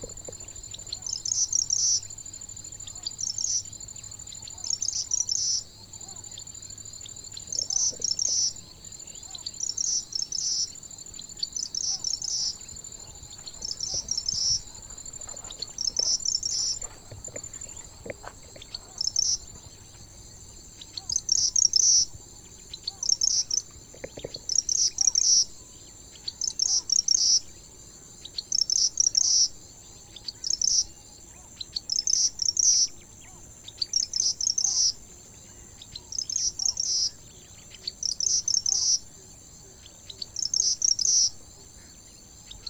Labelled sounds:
West Himalayan Bush Warbler (Locustella kashmirensis)
- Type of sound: song
- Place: Sreenagar Upazila (near Kabutorkhola), Munshiganj District, Dhaka Division, Bangladesh
- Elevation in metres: 0
- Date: 2023-05-13 05:50